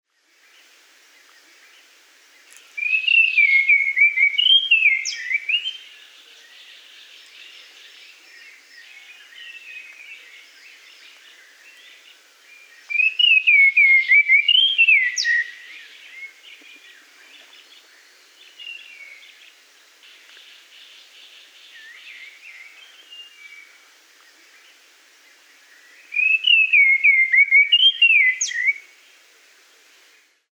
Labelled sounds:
Orange Ground Thrush (Geokichla gurneyi)
- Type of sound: song
- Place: Ndundulu, Udzungwa Mts, Iringa Region, Tanzania
- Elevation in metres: 1800
- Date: 2011-10-29 07:56
- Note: Habitat: primary highland forest